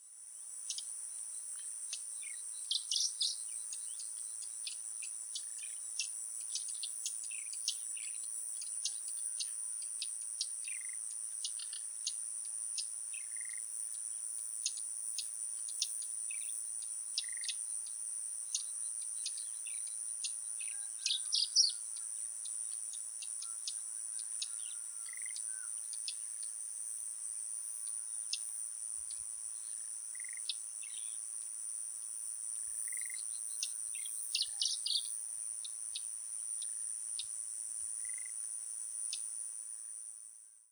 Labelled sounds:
Dusky Warbler (Phylloscopus fuscatus)
- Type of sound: call, song
- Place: Nong Khamsen wetland, Vientiane Prefecture, Laos
- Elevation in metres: 170
- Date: 2020-10-24 08:15